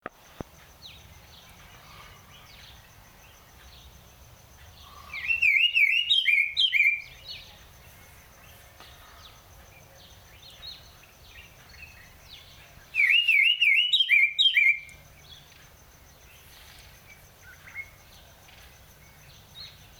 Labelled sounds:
Karoo Thrush (Turdus smithi)
- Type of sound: song
- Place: Fleurdal, Bloemfontein, Free State, South Africa
- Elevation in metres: 1400
- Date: 2019-01-12 05:30